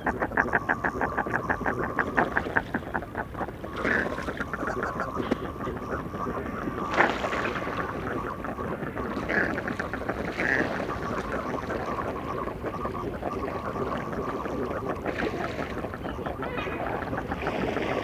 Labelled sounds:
Common Merganser (Mergus merganser)
- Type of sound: call